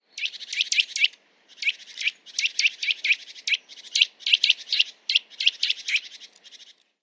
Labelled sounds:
Eurasian Nuthatch (Sitta europaea)
- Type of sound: call
- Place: Umeå stad, Västerbottens län, Sweden
- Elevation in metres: 10
- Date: 2021-12-04 09:00